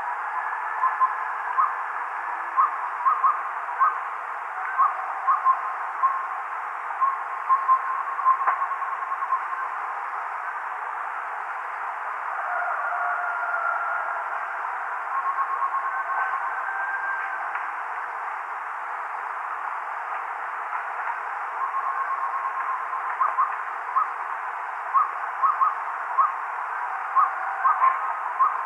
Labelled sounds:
Collared Owlet (Taenioptynx brodiei)
- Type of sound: song